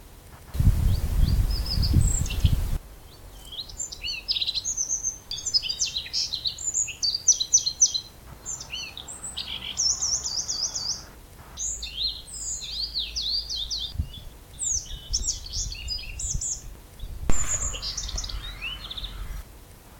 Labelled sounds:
Common Redstart (Phoenicurus phoenicurus)
- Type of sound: imitation, song
- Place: Lappeenranta, Lappeenranta, South Karelia, Finland
- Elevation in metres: 20
- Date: 2020-05-19 11:00
- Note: Mixed compilation of sounds mimicked by P.phoenicurus. "Normal" beginning of the song had been removed with an audio editor